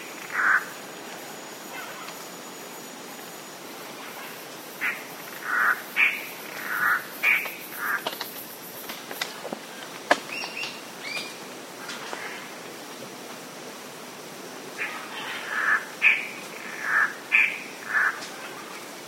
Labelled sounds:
Grey Antbird (Cercomacra cinerascens)
- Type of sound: song